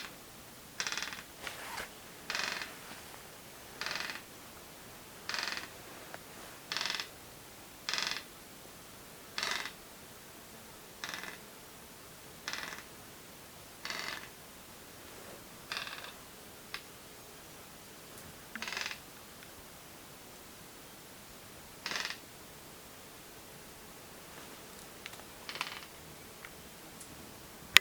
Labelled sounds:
Black-billed Mountain Toucan (Andigena nigrirostris)
- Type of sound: song